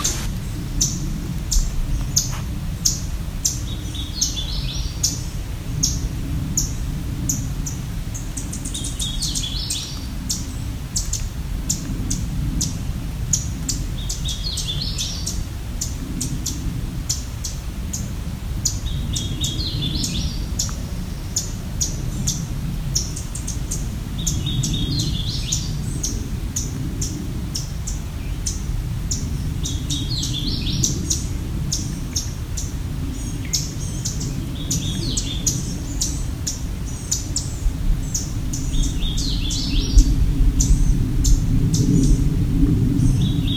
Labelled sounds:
Worm-eating Warbler (Helmitheros vermivorum)
- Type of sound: call
- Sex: male
- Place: Devil's Eyebrow Natural Area, Benton County, Arkansas, United States
- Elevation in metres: 480
- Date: 2017-05-09 13:30
- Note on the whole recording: Recorded with iPhone SE. Amplification used in Audacity. Same bird as XC383680